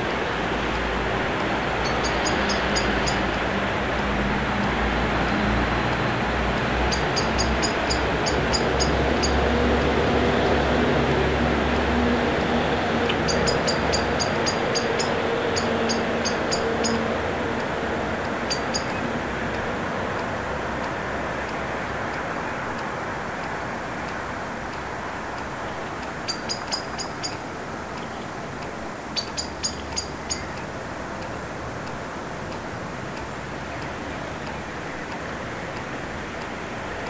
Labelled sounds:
Common Blackbird (Turdus merula)
- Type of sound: call